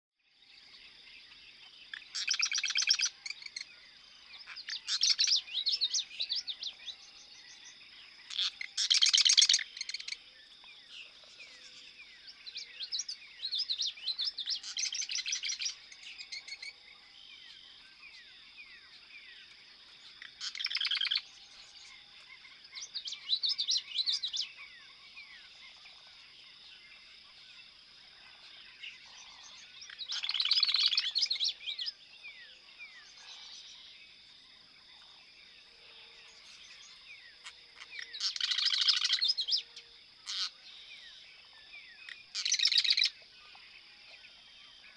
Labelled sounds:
Marsh Wren (Cistothorus palustris)
- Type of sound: song
- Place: River Lakes Conservation Area near Viera, Brevard Co, Florida, United States
- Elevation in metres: 0
- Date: 2018-04-06 07:35